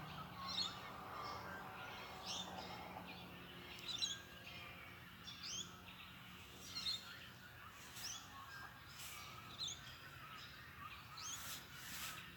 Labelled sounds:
Grey Butcherbird (Cracticus torquatus)
- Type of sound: dawn song